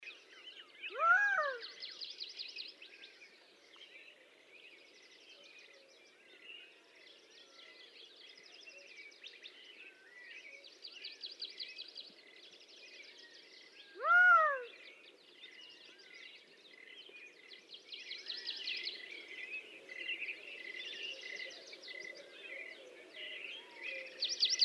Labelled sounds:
Gambel's Quail (Callipepla gambelii)
- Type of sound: call
- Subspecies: gambelii
- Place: Portal, Arizona, United States
- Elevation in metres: 1400
- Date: 2015-06-01 04:50
- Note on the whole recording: calling from on or close to the ground inside a thicket before sunrise